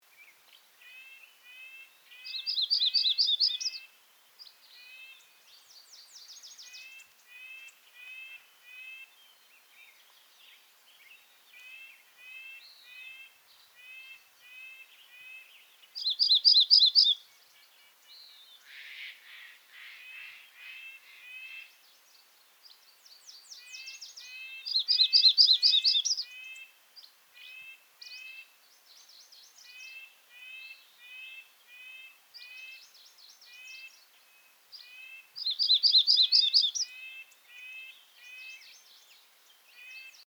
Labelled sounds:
Audubon's Warbler (Setophaga auduboni)
- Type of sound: song
- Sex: male
- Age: adult
- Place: Markleeville, Alpine County, California, United States
- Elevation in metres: 1900
- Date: 2020-06-19 06:30
- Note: about 7m away in riparian area within pine forest